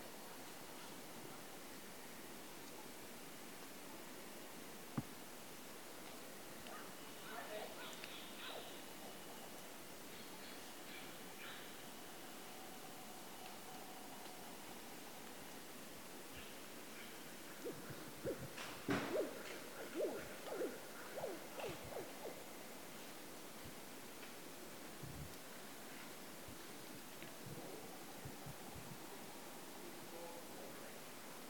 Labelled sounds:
Mottled Owl (Strix virgata)
- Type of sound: song